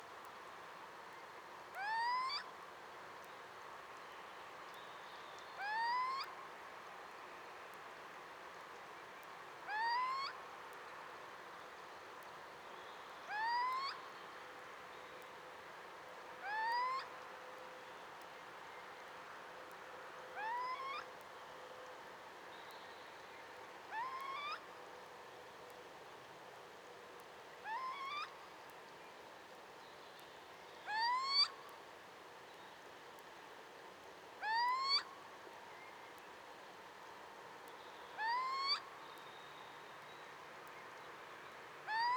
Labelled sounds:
Little Owl (Athene noctua)
- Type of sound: song
- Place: Villepreux, Yvelines, Île-de-France, France
- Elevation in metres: 80
- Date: 2020-03-17 05:30